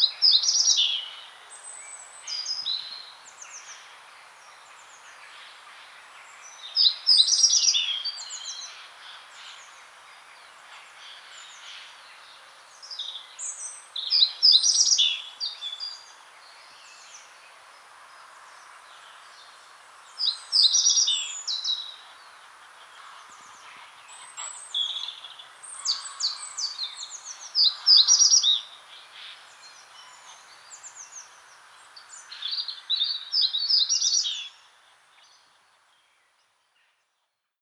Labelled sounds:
Common Reed Bunting (Emberiza schoeniclus)
- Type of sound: song